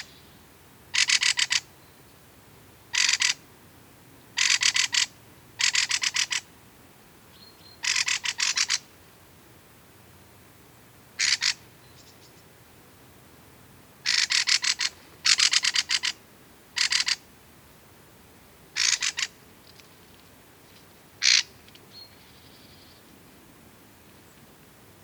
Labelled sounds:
Mistle Thrush (Turdus viscivorus)
- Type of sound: call